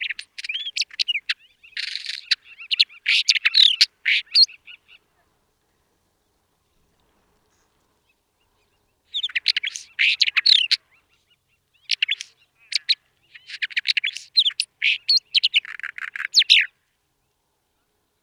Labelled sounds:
Red-breasted Wheatear (Oenanthe bottae)
- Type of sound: song